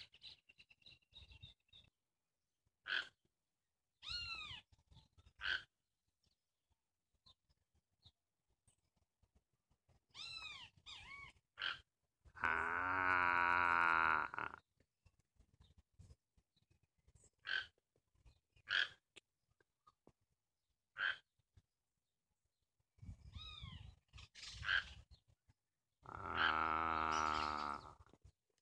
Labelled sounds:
Fasciated Tiger Heron (Tigrisoma fasciatum)
- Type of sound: alarm call